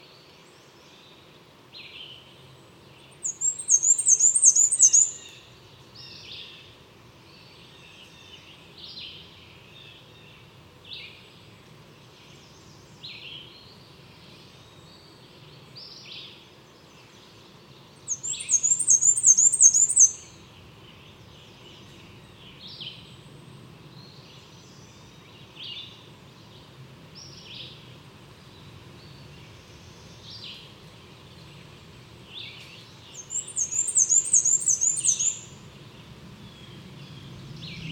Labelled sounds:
Black-and-white Warbler (Mniotilta varia)
- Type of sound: song
- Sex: male
- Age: adult
- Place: Skinner State Park (near Hadley), Hampshire County, Massachusetts, United States
- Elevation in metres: 280
- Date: 2021-05-26 06:00